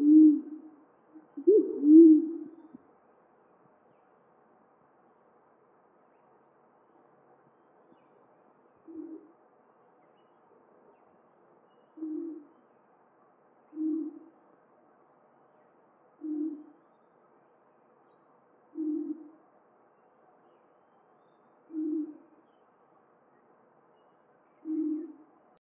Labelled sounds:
Band-tailed Pigeon (Patagioenas fasciata)